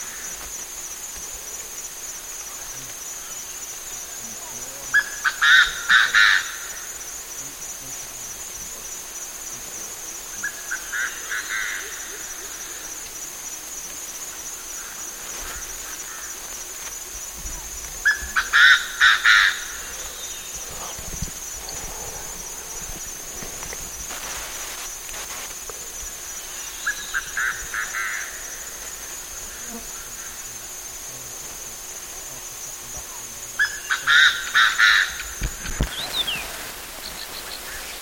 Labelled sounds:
Chinese Francolin (Francolinus pintadeanus)
- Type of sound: call